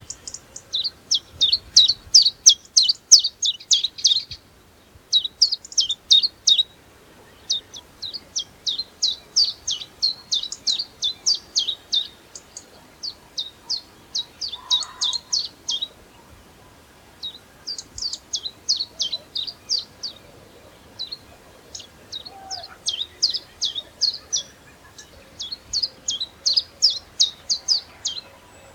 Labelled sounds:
Common Chiffchaff (Phylloscopus collybita)
- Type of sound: song
- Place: Località Poderone, Magliano in Toscana, Grosseto, Italy
- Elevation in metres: 120
- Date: 2007-02-14 07:30